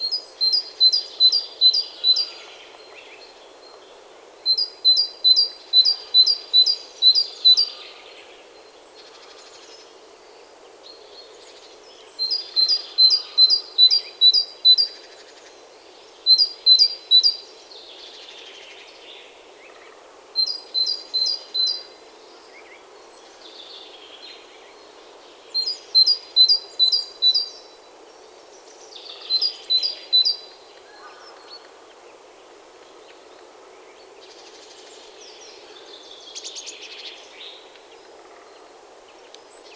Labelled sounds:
Great Tit (Parus major)
- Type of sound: song